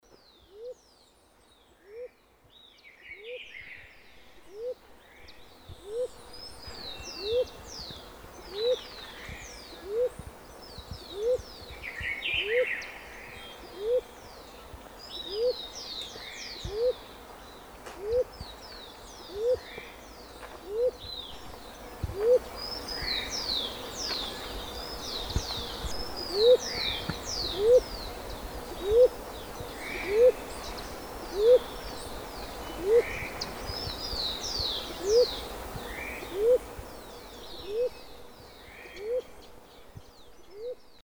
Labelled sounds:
Maroon-chested Ground Dove (Paraclaravis mondetoura)
- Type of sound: call
- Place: Sendero Los Quetzales, Chiriqui Province, Panama
- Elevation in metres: 2400
- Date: 2015-03-26 08:30
- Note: Calling from large area of dense scrub on edge of vegetable field at Bajo Grande above Cerro Punta. Chusquea sp bamboo seeding in area but not where this bird was recorded